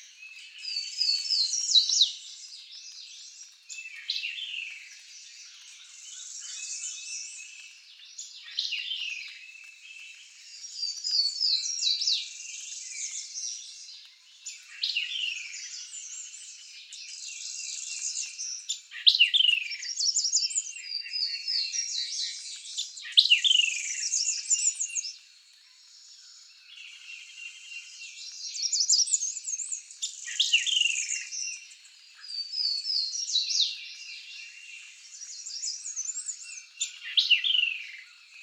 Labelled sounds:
White-eyed Vireo (Vireo griseus)
- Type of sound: dawn song